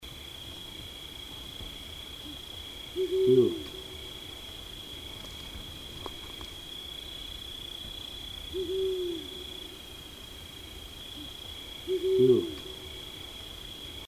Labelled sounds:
Brown Wood Owl (Strix leptogrammica)
- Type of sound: call
- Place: vansda national park, India
- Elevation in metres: 25
- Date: 2012-03-10